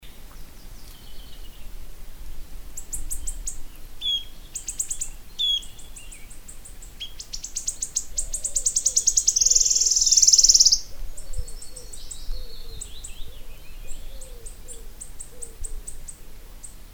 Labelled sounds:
Wood Warbler (Phylloscopus sibilatrix)
- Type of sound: hesitant song
- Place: Hallands Väderö, Sweden
- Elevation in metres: 0
- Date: 2014-05-05 07:30
- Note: On lower branches in tall beech forest